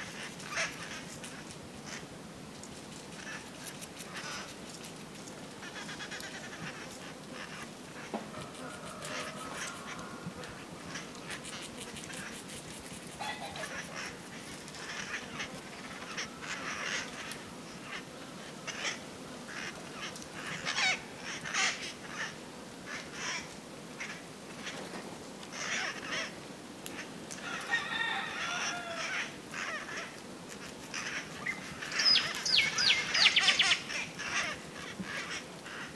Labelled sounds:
Red-masked Parakeet (Psittacara erythrogenys)